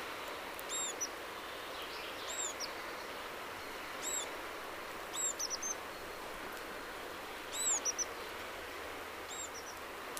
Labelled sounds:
European Crested Tit (Lophophanes cristatus)